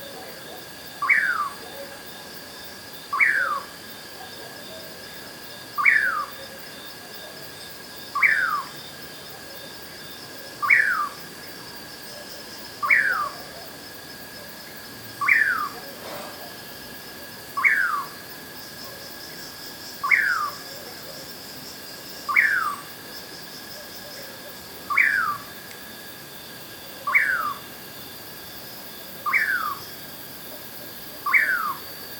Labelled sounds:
Pauraque (Nyctidromus albicollis)